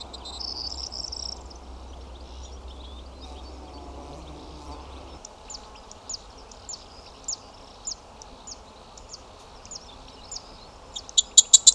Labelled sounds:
Corn Bunting (Emberiza calandra)
- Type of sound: song